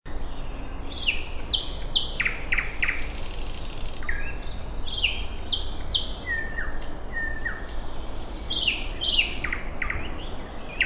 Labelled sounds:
Thrush Nightingale (Luscinia luscinia)
- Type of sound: song
- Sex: male
- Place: Jeżyce, Poznań, Wielkopolskie Voivodeship, Poland
- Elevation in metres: 90
- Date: 2013-05-22 05:30